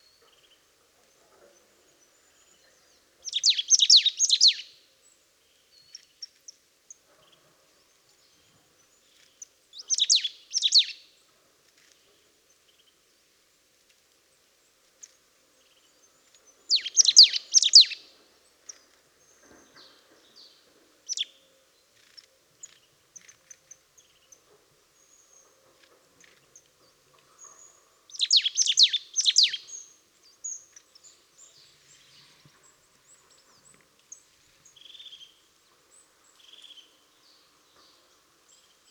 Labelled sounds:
Marsh Tit (Poecile palustris)